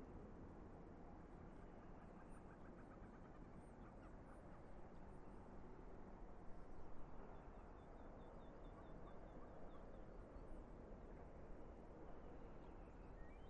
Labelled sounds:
Tibetan Snowcock (Tetraogallus tibetanus)